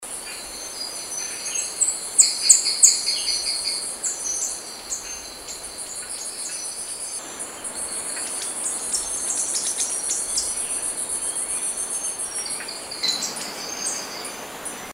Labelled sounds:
Spectacled Tetraka (Xanthomixis zosterops)
- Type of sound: call
- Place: Chez Arol, Masoala NP, Madagascar
- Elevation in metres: 200
- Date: 2013-12-07 10:30